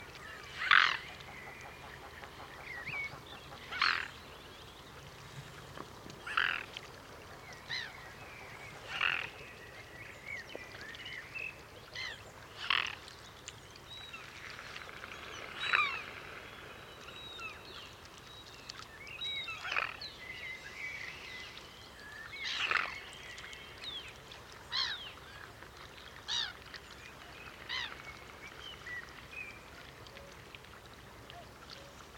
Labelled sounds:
Mute Swan (Cygnus olor)
- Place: Slyngskvalpen, Sundsvall, Västernorrlands län, Sweden
- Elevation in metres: 0
- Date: 2021-06-20 19:00
- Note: slight high-pass filter. Calls from a group of 20 mute swans